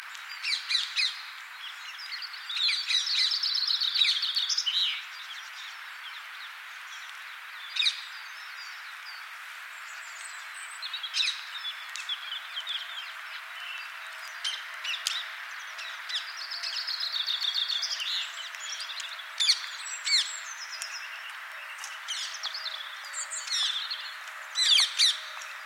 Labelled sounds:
Rose-ringed Parakeet (Psittacula krameri)
- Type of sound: call, flight call
- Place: Kensington Garden, London, England, United Kingdom
- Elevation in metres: 30
- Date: 2016-02-26 07:30
- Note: Flocks of these introduced birds flying around in the park